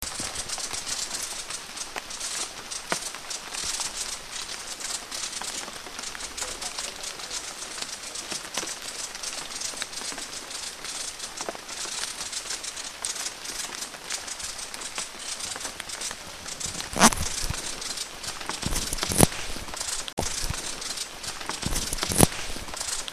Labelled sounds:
Sepia-brown Wren (Cinnycerthia olivascens)
- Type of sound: call
- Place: Alto Cantagallos, San Vicente, Yariguies, Santander, 06°49’N, 73°22, Colombia
- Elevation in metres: 2400